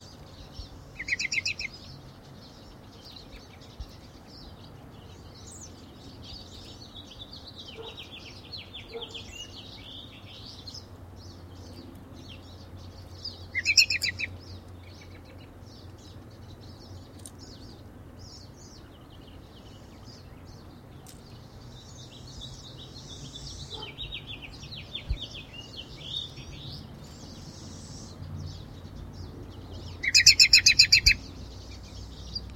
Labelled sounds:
American Robin (Turdus migratorius)
- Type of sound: call
- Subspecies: propinquus
- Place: Logan, Cache County, Utah, United States
- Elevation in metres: 1400
- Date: 2010-04-30 11:35